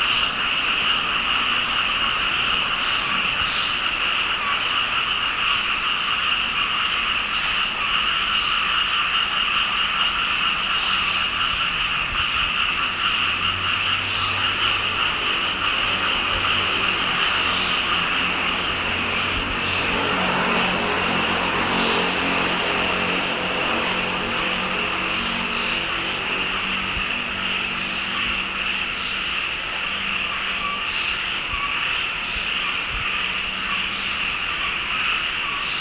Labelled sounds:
Collared Scops Owl (Otus lettia)